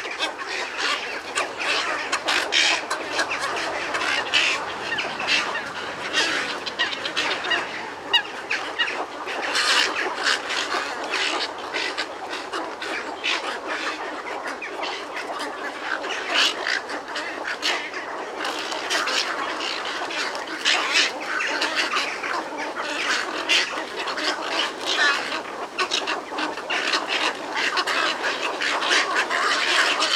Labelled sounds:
Western Cattle Egret (Bubulcus ibis)